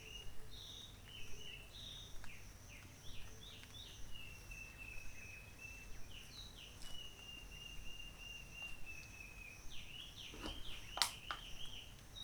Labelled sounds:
Bearded Scrub Robin (Cercotrichas quadrivirgata)
- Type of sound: song